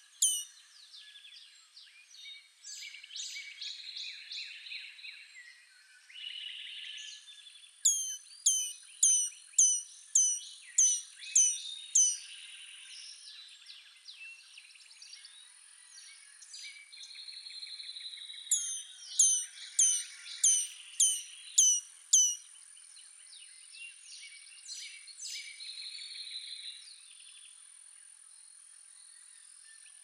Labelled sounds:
Violet-crowned Hummingbird (Leucolia violiceps)
- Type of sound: song